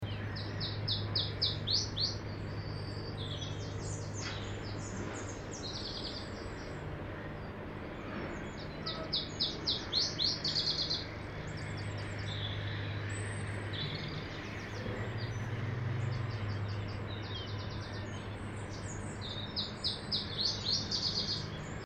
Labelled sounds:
Iberian Chiffchaff (Phylloscopus ibericus)
- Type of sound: song
- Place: Great Britain (near London), Greater London, England, United Kingdom
- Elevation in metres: 10
- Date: 2020-05-06 09:25